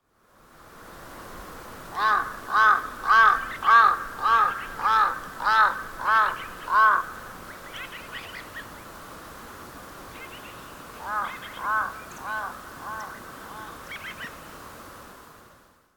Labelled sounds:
Large-billed Crow (Corvus macrorhynchos)
- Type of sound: call
- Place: Rasuwa (near Chandanbari), Bagmati, Central Region, Nepal
- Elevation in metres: 2100
- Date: 2013-03-15 08:00